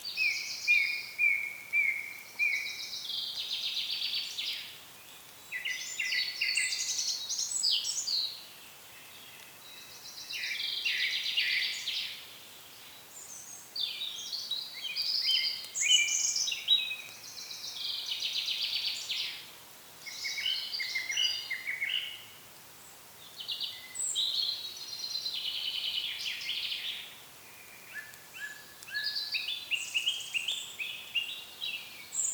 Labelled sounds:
Song Thrush (Turdus philomelos)
- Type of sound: song